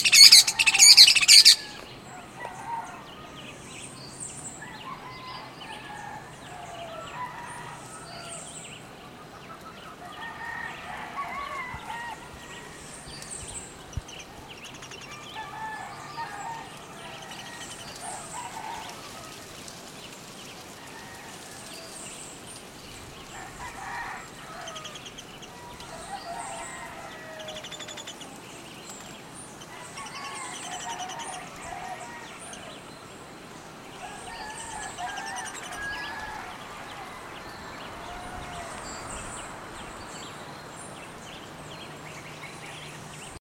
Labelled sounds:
Loggerhead Kingbird (Tyrannus caudifasciatus)